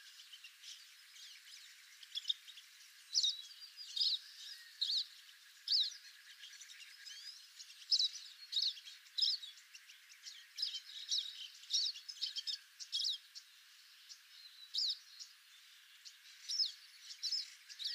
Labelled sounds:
Pine Siskin (Spinus pinus)